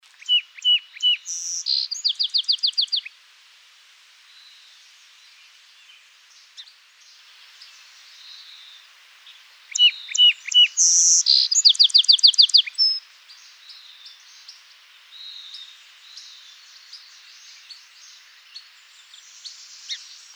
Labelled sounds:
Song Sparrow (Melospiza melodia)
- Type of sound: call, song
- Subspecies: montana
- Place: Winifred, Fergus County, Montana, United States
- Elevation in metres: 700
- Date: 2014-06-05 08:51
- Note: singing in flooplain, low, successional growth along Missouri River; first recording of two of this individual, which was moving around much